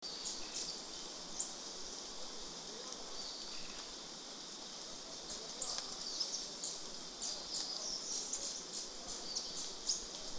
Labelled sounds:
Red-necked Tanager (Tangara cyanocephala)
- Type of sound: call
- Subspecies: cyanocephala
- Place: São Miguel Arcanjo, São Paulo, Brazil
- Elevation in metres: 800
- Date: 2016-10-04 08:00
- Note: FCF2027 - Fonoteca Casa da Floresta